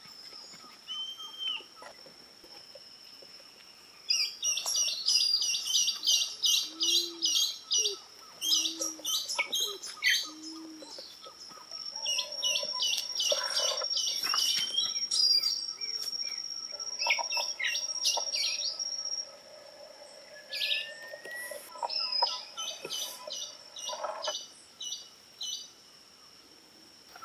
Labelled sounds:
Rusty-margined Flycatcher (Myiozetetes cayanensis)
- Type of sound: song
- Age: adult
- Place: Sinop, Cascalheiras - Mato Grosso, Brazil
- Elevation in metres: 340
- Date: 2022-09-22 7:43
- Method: in the hand